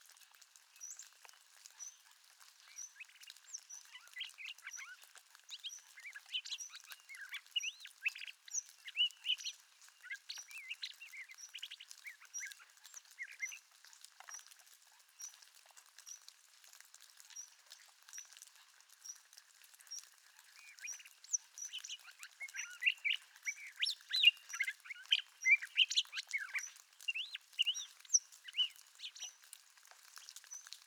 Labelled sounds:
Curve-billed Thrasher (Toxostoma curvirostre)
- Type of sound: song